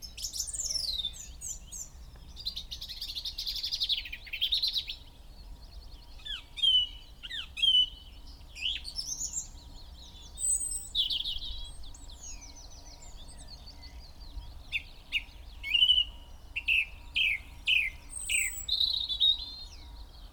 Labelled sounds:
Song Thrush (Turdus philomelos)
- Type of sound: song